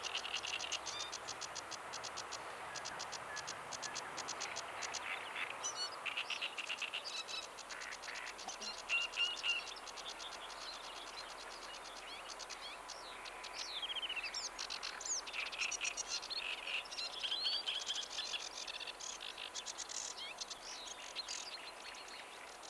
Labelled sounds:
Sedge Warbler (Acrocephalus schoenobaenus)
- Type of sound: song